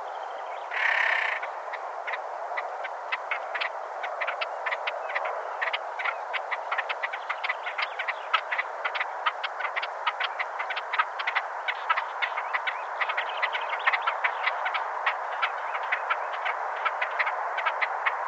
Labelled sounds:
Great Crested Grebe (Podiceps cristatus)
- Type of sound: call